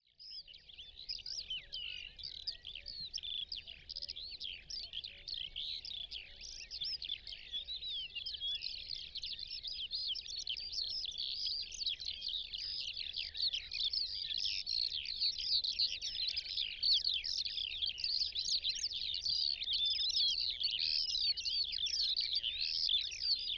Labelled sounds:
Eurasian Skylark (Alauda arvensis)
- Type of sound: song
- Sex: male
- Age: adult
- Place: Páramos del Duratón (near Burgomillodo), Segovia, Castilla y León, Spain
- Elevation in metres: 1000
- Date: 2022-05-06 07:00
- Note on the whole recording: Singing from ground at dawn